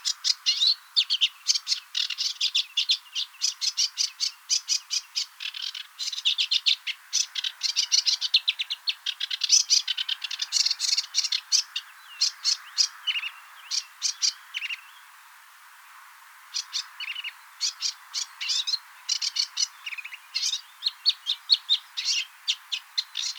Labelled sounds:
Eastern Olivaceous Warbler (Iduna pallida)
- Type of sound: song